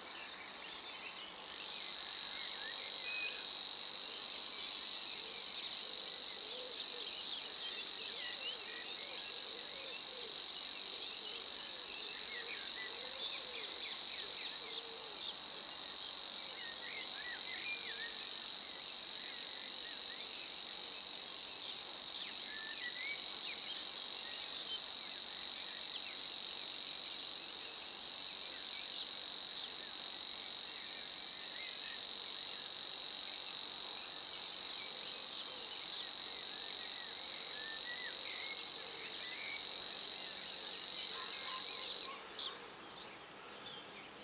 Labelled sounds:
Savi's Warbler (Locustella luscinioides)